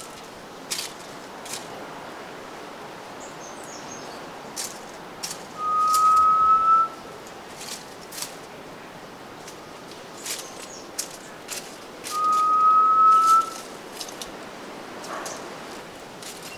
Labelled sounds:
Rufous-throated Partridge (Arborophila rufogularis)
- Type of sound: call